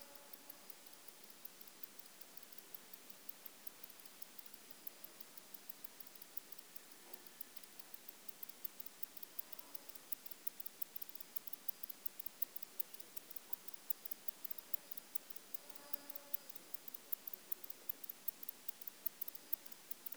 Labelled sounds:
Southern Saw-tailed Bush-cricket (Barbitistes fischeri)
- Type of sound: calling song